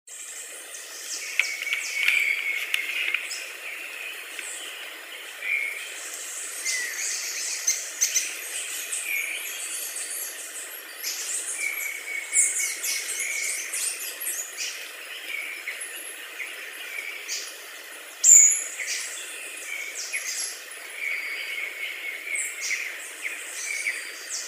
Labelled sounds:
Brown Tinamou (Crypturellus obsoletus)
- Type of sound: song
- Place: Trilha do Tanque Grande, Brazil
- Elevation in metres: 1300
- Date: 2021-01-07 06:30